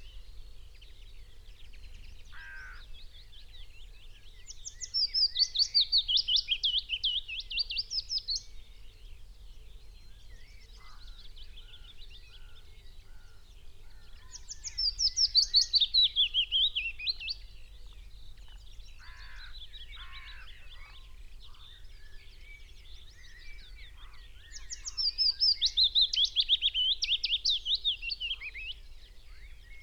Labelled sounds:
Willow Warbler (Phylloscopus trochilus)
- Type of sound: song